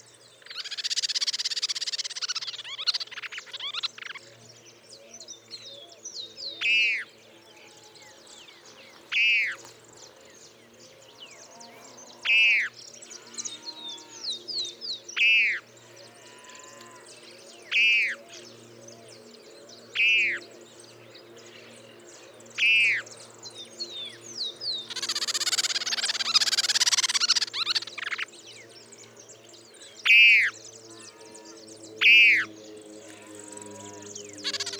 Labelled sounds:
Suiriri Flycatcher (Suiriri suiriri)